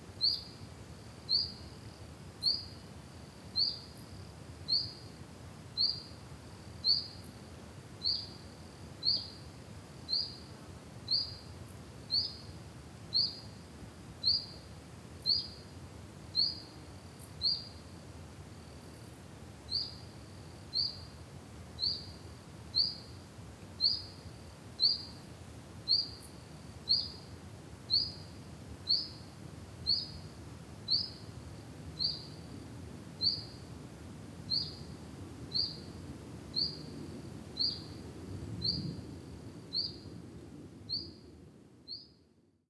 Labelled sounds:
Common Chiffchaff (Phylloscopus collybita)